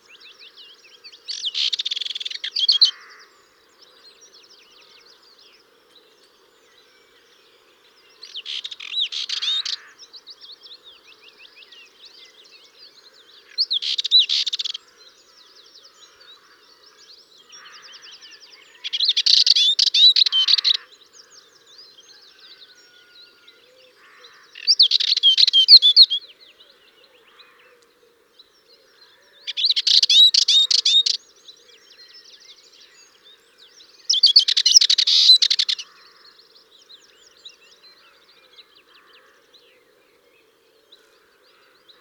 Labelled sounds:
Dartford Warbler (Curruca undata)
- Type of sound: song